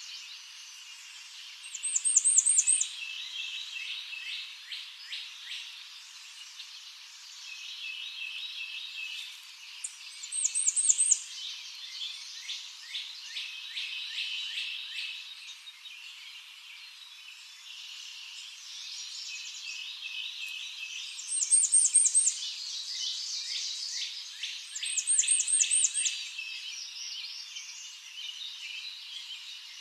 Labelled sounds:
Cape May Warbler (Setophaga tigrina)
- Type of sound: song